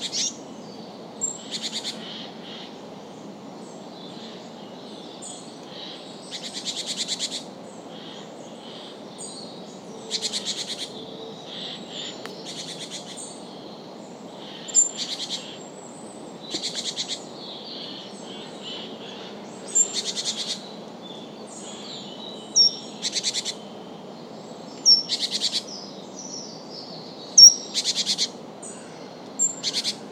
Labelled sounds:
Great Tit (Parus major)
- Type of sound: alarm call